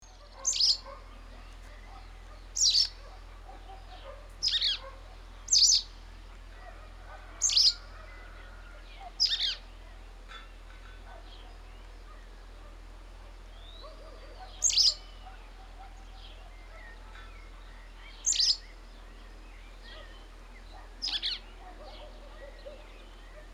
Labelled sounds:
White Wagtail (Motacilla alba)
- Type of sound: call, song
- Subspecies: alba
- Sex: male
- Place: Toky, Pidvolochys'kyi district, Ternopil's'ka oblast, Ukraine
- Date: 2017-05-21 18:12